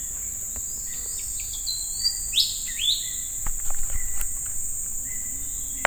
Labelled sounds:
Malaysian Pied Fantail (Rhipidura javanica)
- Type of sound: song
- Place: Klias Forest Reserve, Beaufort, Sabah, Malaysia
- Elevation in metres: 20
- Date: 2019-05-10 09:30